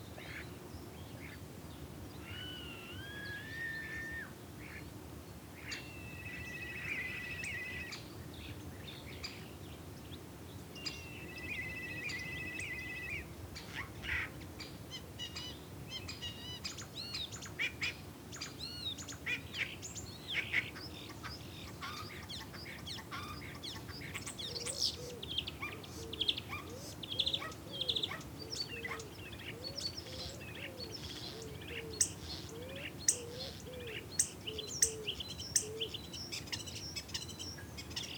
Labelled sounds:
Common Starling (Sturnus vulgaris)